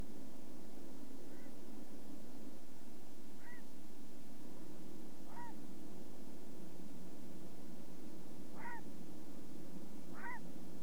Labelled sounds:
Grey Heron (Ardea cinerea)
- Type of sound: nocturnal flight call
- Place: Beaumont-lès-Valence, Drôme, Auvergne-Rhône-Alpes, France
- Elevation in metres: 150
- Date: 2020-03-28 03:15